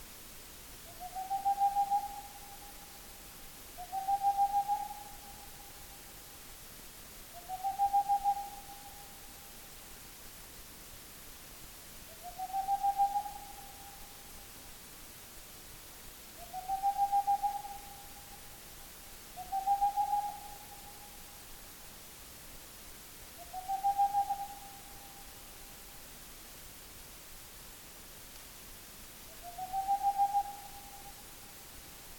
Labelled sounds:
Boreal Owl (Aegolius funereus)
- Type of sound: song